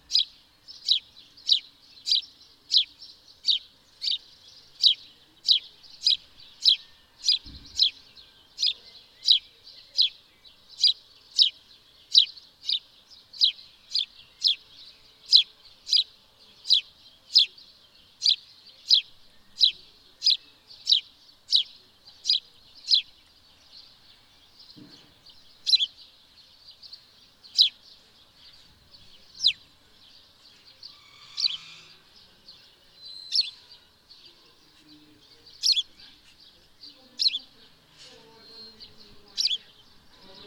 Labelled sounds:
House Sparrow (Passer domesticus)
- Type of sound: song